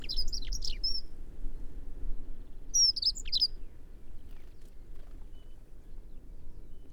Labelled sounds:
Dunnock (Prunella modularis)
- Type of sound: song
- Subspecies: modularis
- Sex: male
- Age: adult
- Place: Ryedale District, (near West Lutton), North Yorkshire, England, United Kingdom
- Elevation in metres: 100
- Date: 2020-04-21 07:07
- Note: Dunnock song ... dpa 4060s in parabolic to MixPre3 ... not filtered ... background noise